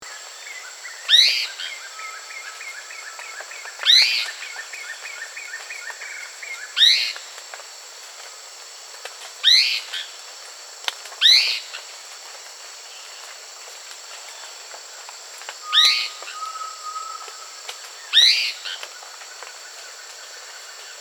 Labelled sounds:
Lesser Kiskadee (Philohydor lictor)
- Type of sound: call
- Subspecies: lictor
- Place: Yasuní Research Station, Parque Nacional Yasuní, Orellana, Ecuador
- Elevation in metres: 280
- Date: 2008-01-04 15:30